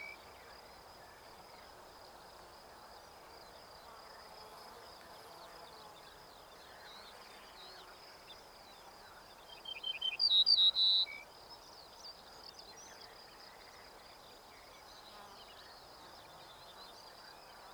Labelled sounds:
Ortolan Bunting (Emberiza hortulana)
- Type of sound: song